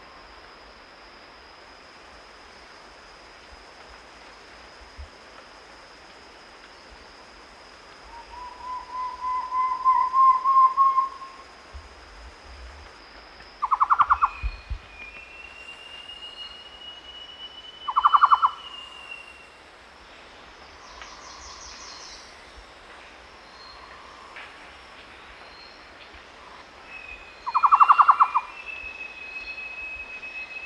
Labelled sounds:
Tepui Antpitta (Myrmothera simplex)
- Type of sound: song